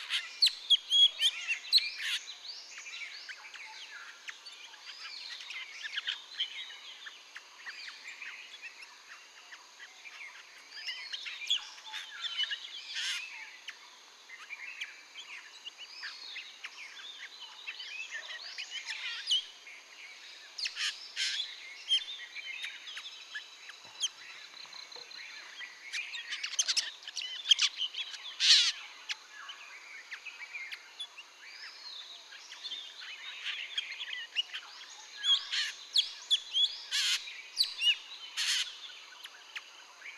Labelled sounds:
Black Drongo (Dicrurus macrocercus)
- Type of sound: song